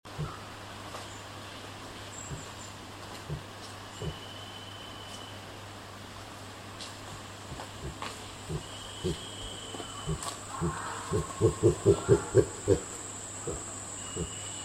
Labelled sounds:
Southern Cassowary (Casuarius casuarius)
- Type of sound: alarm call
- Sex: male
- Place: Cassowary House, Kuranda, Queensland, Australia
- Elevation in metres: 360
- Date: 2013-12-23 17:30
- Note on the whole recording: The new female arrived when the male was here, and he is very wary of her, this throbbing grunting "huh huh huh" call is given in an anxiety situation. They were about 10m apart and both can be heard grooming during the track. He calls quite early on, then again about 2min 20 in, they were standing and preening sporadically but he called as soon as she moved towards him